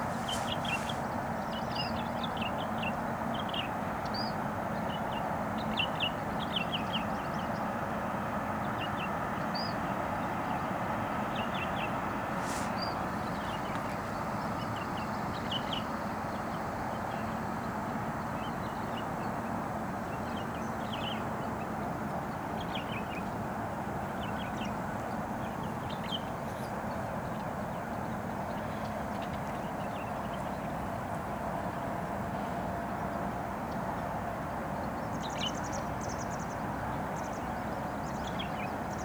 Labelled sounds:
White-eared Bulbul (Pycnonotus leucotis)
- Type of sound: call
- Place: Abu Dhabi, Abu Dhabi, United Arab Emirates
- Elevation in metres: 10
- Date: 2012-12-10 08:00
- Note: Not modified. Near the coast, on sandy wasteland (at that time), with bushes